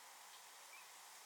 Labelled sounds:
Eurasian Teal (Anas crecca)
- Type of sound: nocturnal flight call
- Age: adult
- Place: Ireland (near Cork), Cork City, County Cork, Ireland
- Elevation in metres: 10
- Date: 2020-04-03 02:30